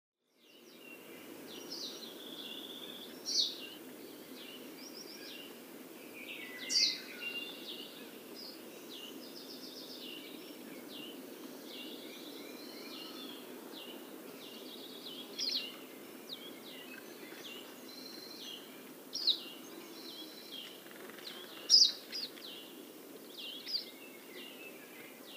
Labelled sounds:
Painted Whitestart (Myioborus pictus)
- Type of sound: call
- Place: Pinnacles Trail, Big Bend National Park, Brewster Co., Texas, United States
- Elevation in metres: 1400
- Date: 2011-06-22 10:42
- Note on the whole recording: Harsh call note, Hutton's Vireo is persistent song